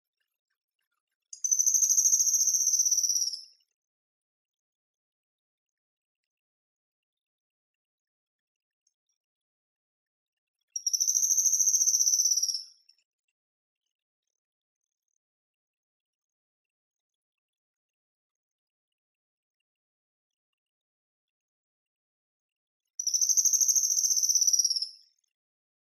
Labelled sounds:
White-wedged Piculet (Picumnus albosquamatus)
- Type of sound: song
- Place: Mata da Ozara, São Sebastião do Tocantins, Tocantins, Brazil
- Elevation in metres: 110
- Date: 2014-06-26 09:30